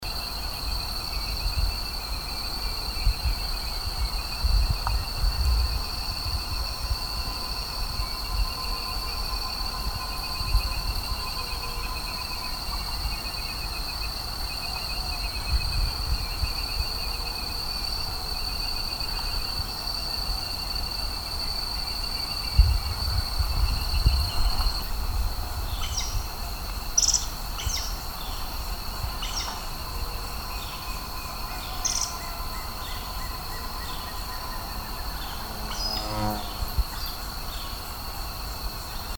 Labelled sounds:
Short-tailed Antthrush (Chamaeza campanisona)
- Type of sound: song
- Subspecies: tshororo
- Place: Argentina Yacutinga Lodge, Andresito, Misiones, Argentina
- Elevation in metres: 400
- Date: 2003-03-18 06:27